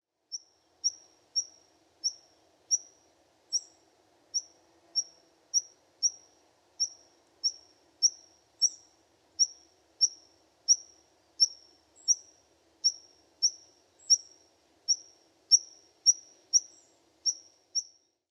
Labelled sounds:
Tree Pipit (Anthus trivialis)
- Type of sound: alarm call
- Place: Kåddis, Umeå, Västerbottens län, Sweden
- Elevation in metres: 60
- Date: 2023-07-23 16:00